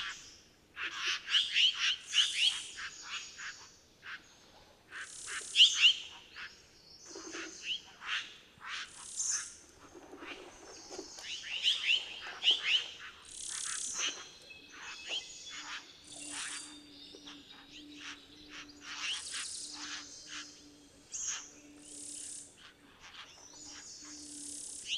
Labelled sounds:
Transvolcanic Jay (Aphelocoma ultramarina)
- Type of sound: call